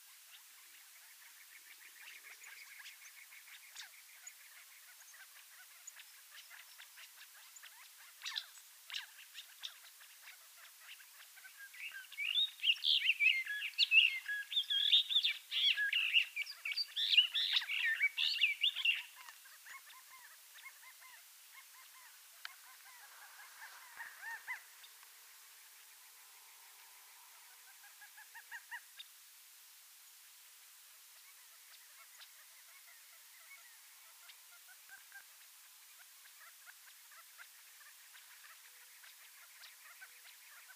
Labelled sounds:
Grey Thrasher (Toxostoma cinereum)
- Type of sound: song